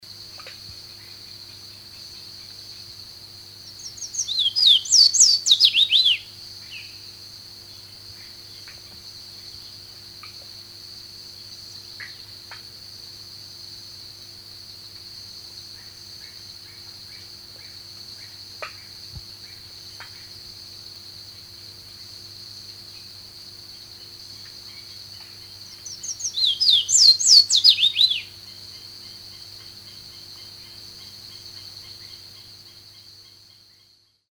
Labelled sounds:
Mangrove Warbler (Setophaga petechia)
- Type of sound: song
- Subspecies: peruviana
- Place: El Oro: Puerto Pitahaya, Ecuador
- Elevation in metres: 0
- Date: 2002-08-02